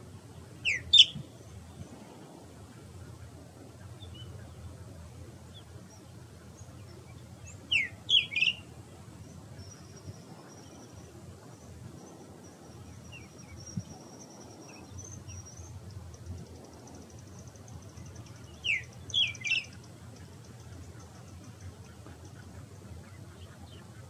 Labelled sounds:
Tropical Mockingbird (Mimus gilvus)
- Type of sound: song